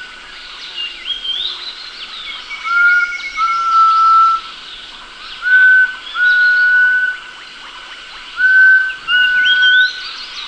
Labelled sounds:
Rufous-throated Partridge (Arborophila rufogularis)
- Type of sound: song